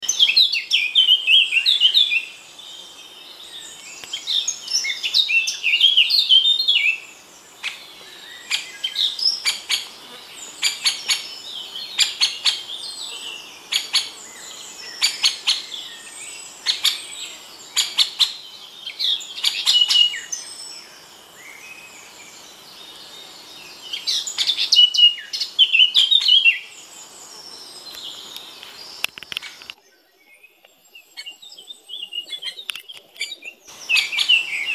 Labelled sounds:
Middle Spotted Woodpecker (Dendrocoptes medius)
- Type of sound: alarm call
- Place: Accettura, Provincia di Matera, Basilicata, Italy
- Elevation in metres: 1000
- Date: 2016-05-08 10:30